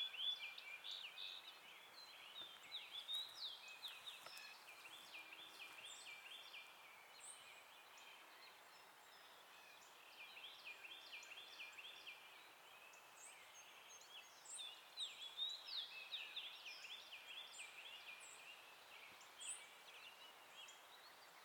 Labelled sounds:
Red Fox Sparrow (Passerella iliaca)